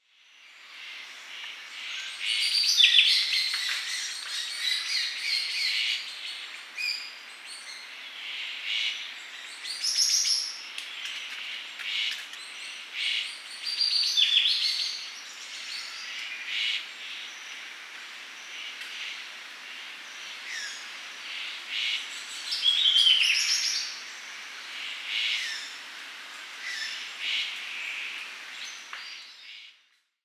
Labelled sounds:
Bridled Honeyeater (Bolemoreus frenatus)
- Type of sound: call, song
- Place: Evelyn, Tablelands Regional, Queensland, Australia
- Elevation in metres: 1200
- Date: 2017-01-23 10:00